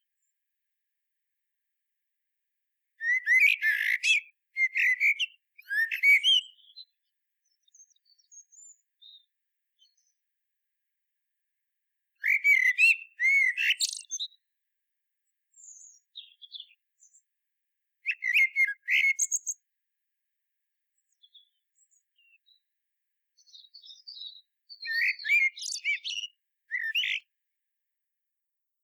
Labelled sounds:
Common Blackbird (Turdus merula)
- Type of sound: song